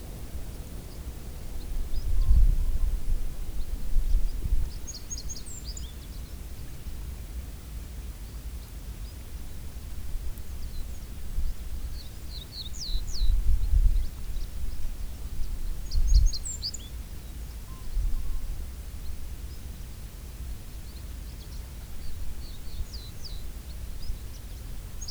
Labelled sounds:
Japanese Reed Bunting (Emberiza yessoensis)
- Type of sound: song